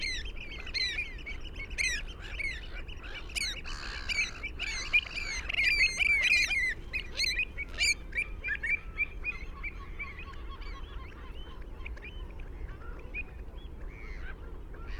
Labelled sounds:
Pied Avocet (Recurvirostra avosetta)
- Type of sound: alarm call, call
- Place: Suffolk Coastal District (near Gedgrave), Suffolk, England, United Kingdom
- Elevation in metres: 0
- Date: 2000-04-27 05:31